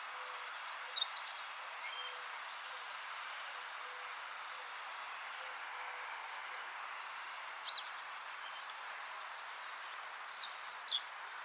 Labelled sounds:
European Stonechat (Saxicola rubicola)
- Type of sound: song
- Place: Traseiras do Centro de Saúde de Infias, São Vicente, Braga, Portugal
- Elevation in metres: 180
- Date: 2024-04-10 10:14